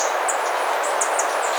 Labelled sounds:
Golden-naped Tanager (Chalcothraupis ruficervix)
- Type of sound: call
- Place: Ibague, Tolima, Corregimiento de Juntas, Reserva Forestal El Palmar, Colombia
- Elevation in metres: 2600
- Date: 2020-08-18 10:30